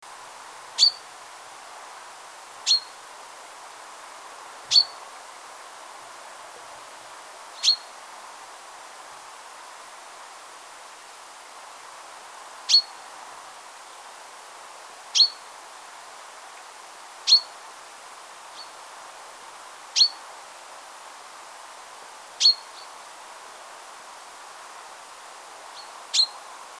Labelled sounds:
Common Chaffinch (Fringilla coelebs)
- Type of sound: call, calls perched
- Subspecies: gengleri
- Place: Terrington St Clement, Norfolk, United Kingdom
- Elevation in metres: 1
- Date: 2009-12-26